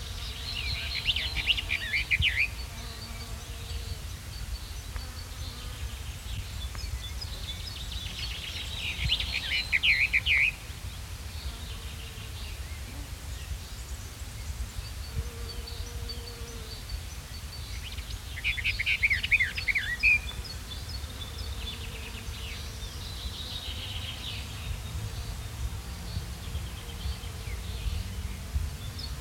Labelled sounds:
Western Orphean Warbler (Curruca hortensis)
- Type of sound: song